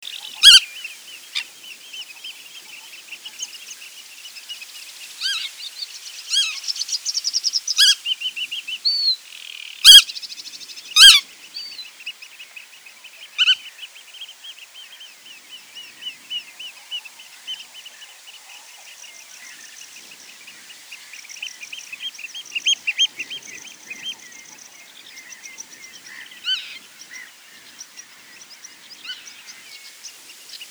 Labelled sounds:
Black-tailed Godwit (Limosa limosa)
- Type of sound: call, flight call
- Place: Borkum Süd, Wiesenbrüterschutzgebiet am Tüskedörsee, Niedersachsen, Germany
- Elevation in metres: 0
- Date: 2016-06-22 07:54